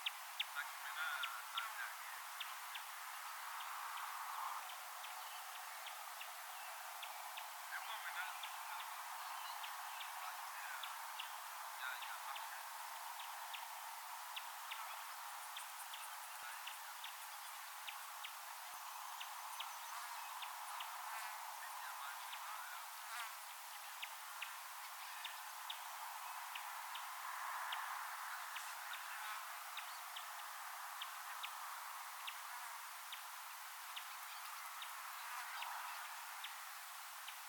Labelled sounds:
Grey Wren-Warbler (Calamonastes simplex)
- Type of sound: call
- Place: Babati, Manyara Region, Tanzania
- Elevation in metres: 950
- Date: 2018-06-13 12:00
- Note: At a picnic stop on the road to Tarangire